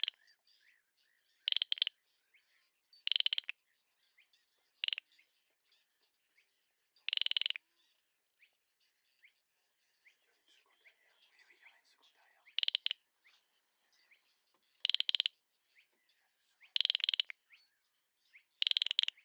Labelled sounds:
Baillon's Crake (Zapornia pusilla)
- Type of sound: song